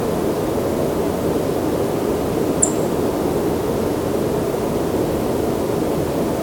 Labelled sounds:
Song Thrush (Turdus philomelos)
- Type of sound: call, flight call, nocturnal flight call
- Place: Filey, North Yorkshire, England, United Kingdom
- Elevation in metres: 50
- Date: 2024-03-12 02:52